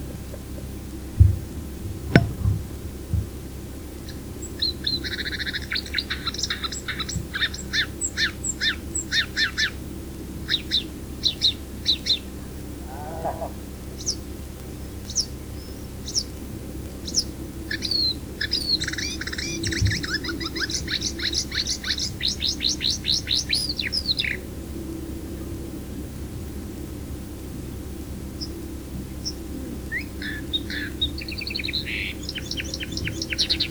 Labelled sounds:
Marsh Warbler (Acrocephalus palustris)